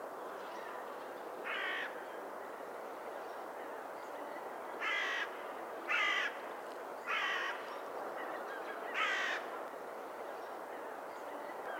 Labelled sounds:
Carrion Crow (Corvus corone)
- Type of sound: call
- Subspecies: corone
- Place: Lexmond, Vijfheerenlanden, Zuid-Holland, Netherlands
- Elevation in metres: 0
- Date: 2019-11-30 11:00
- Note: Chasing an Kestrel in flight